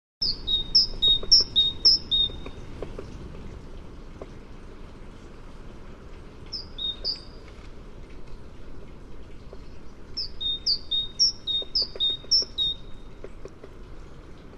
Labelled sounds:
Great Tit (Parus major)
- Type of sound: song
- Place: Aas, Akershus, Norway
- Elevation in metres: 110
- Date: 2010-03-21 12:00